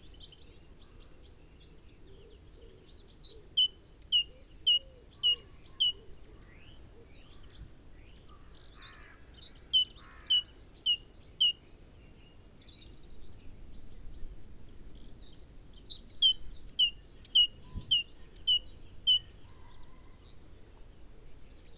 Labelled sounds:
Great Tit (Parus major)
- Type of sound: song